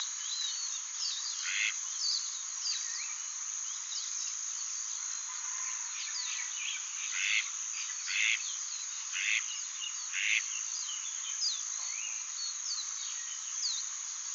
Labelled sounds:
Hawaiian Duck (Anas wyvilliana)
- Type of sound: call
- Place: Hanalei NWR, Kauai County, Hawaii, United States
- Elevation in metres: 10
- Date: 2019-10-09 12:47